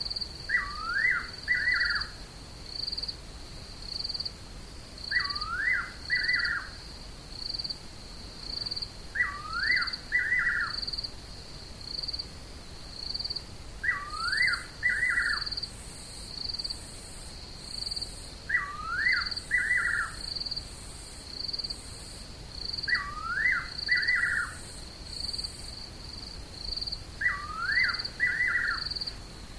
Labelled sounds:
Fiery-necked Nightjar (Caprimulgus pectoralis)
- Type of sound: call